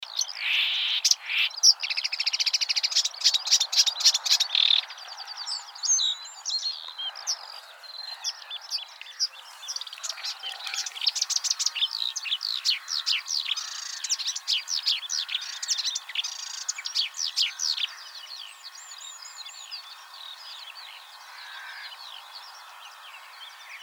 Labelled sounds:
Marsh Warbler (Acrocephalus palustris)
- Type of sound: song
- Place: Kelling Water Meadows, Norfolk, England, United Kingdom
- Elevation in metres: 0
- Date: 2021-06-13 04:48